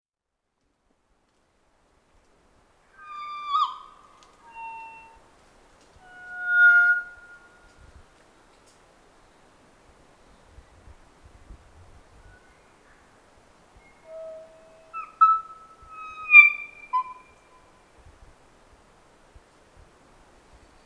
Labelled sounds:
North Island Kokako (Callaeas wilsoni)
- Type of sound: call, duet, song
- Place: Te Urewera National Park (near Maungapohatu), Wairoa District, Hawke's Bay, New Zealand
- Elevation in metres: 700
- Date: 2010-01-01 07:00